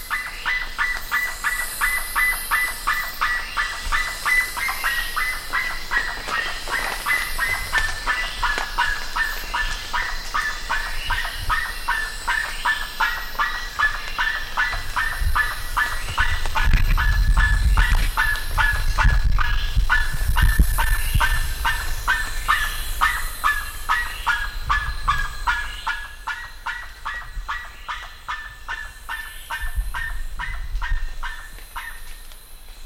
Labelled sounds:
Cauca Guan (Penelope perspicax)
- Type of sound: alarm call